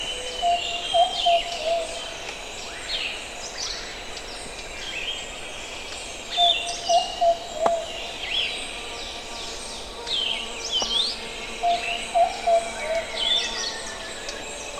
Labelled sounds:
Short-billed Pigeon (Patagioenas nigrirostris)
- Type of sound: song
- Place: Bonampak, Chiapas, Mexico
- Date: 2003-04-09 08:15
- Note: ID certainty 100%. (Archiv. tape 163 side A track 4 seq. B)